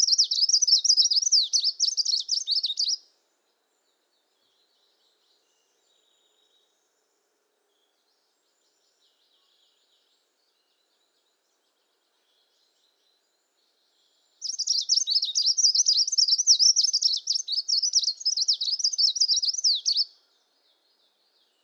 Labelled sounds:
Two-barred Warbler (Phylloscopus plumbeitarsus)
- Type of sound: song